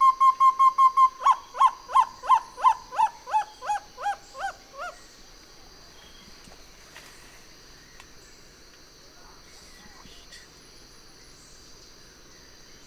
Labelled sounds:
Short-tailed Antthrush (Chamaeza campanisona)
- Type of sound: song